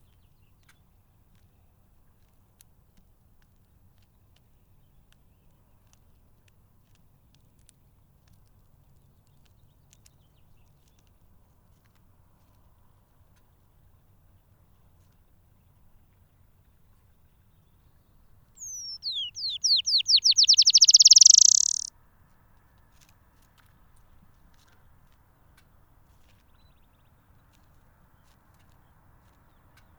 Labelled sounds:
Black-chinned Sparrow (Spizella atrogularis)
- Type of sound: song